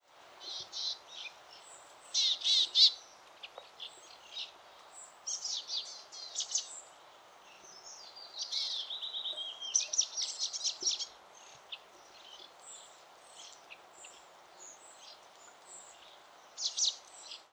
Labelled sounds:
Grey-headed Chickadee (Poecile cinctus)
- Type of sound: call
- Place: Fatsjöluspen, Vilhelmina Municipality, Västerbottens län, Sweden
- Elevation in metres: 420
- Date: 2019-07-18 15:00